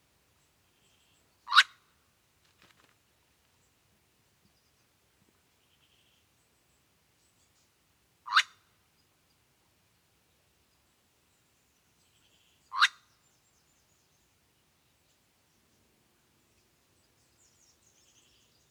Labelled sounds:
Little Wattlebird (Anthochaera chrysoptera)
- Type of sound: call